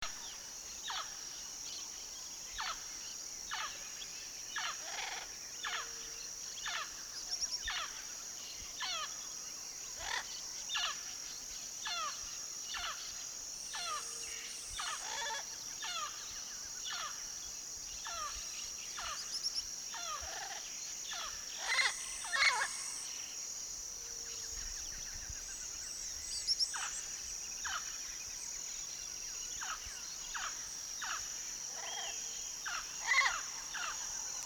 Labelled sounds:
Yellow-crowned Amazon (Amazona ochrocephala)
- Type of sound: song
- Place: Manoel Urbano, Rio Purus, Seringal Oiapoque, Brazil
- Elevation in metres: 200
- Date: 2014-10-02 06:41